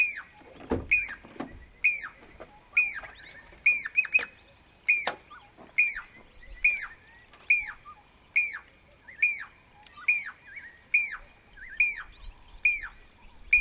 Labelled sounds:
Jacobin Cuckoo (Clamator jacobinus)
- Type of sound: call
- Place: Camdeboo Local Municipality (near Graaff-Reinet), Western District, Eastern Cape, South Africa
- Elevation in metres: 900
- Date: 2020-11-25 08:30